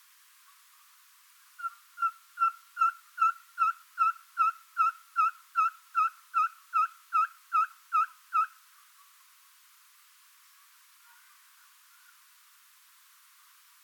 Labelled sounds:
Ferruginous Pygmy Owl (Glaucidium brasilianum)
- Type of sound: song